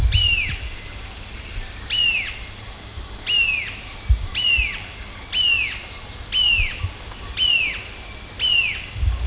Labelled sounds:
Purus Jacamar (Galbalcyrhynchus purusianus)
- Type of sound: call
- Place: Peru Cocha Cashu Biological Station, Manu National Park, Peru
- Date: 2001-09-11 08:30